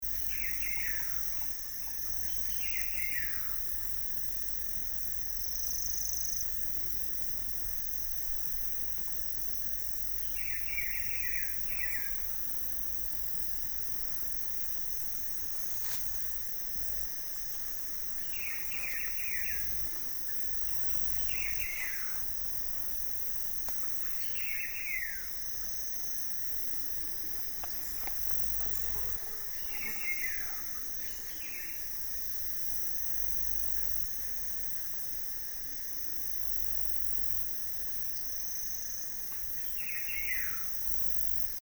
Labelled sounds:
Northern Golden Bulbul (Hypsipetes longirostris)
- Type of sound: song?
- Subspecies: harterti
- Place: north of Kawalu, Peleng (site 1), Indonesia
- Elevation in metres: 50
- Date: 2011-06-25 09:15
- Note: bird not seen. relatively common on Peleng in forested habitats